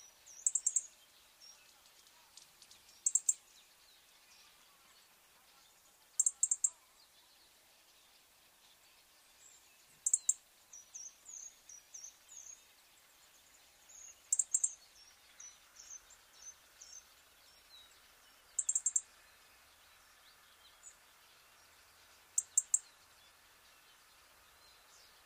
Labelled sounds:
European Robin (Erithacus rubecula)
- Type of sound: call